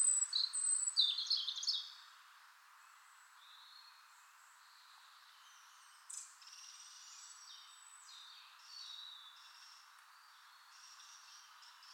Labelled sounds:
European Robin (Erithacus rubecula)
- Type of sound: song